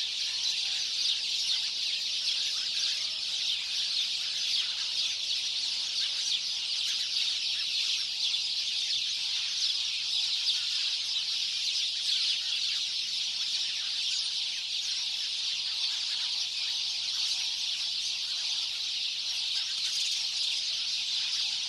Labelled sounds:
Spanish Sparrow (Passer hispaniolensis)